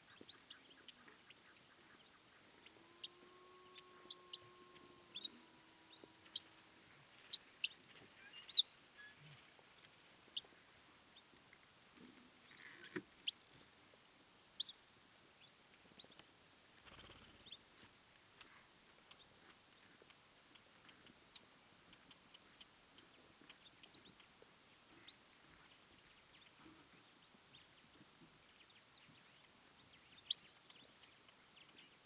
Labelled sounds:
Northern Wheatear (Oenanthe oenanthe)
- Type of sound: call